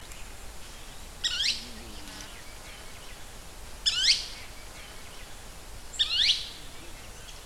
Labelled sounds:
Thick-billed Kingbird (Tyrannus crassirostris)
- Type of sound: call
- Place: Playa de Oro Road, Colima, Mexico
- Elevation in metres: 0
- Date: 2002-03-28 11:00
- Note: ID certainty 100%. (Archiv. tape 143 side B track 5 seq. B)